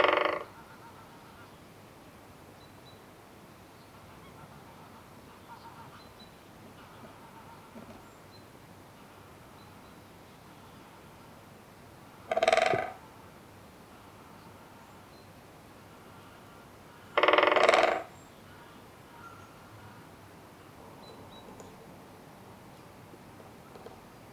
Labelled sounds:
Great Spotted Woodpecker (Dendrocopos major)